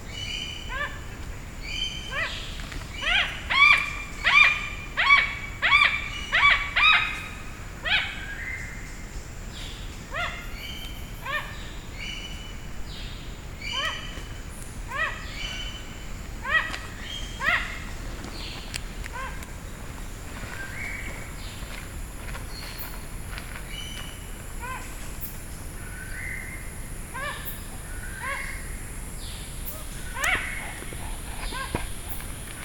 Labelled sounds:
Tickell's Brown Hornbill (Anorrhinus tickelli)
- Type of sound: song
- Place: Kaeng Krachan National Park, Thailand
- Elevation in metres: 360
- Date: 2017-02-03 17:30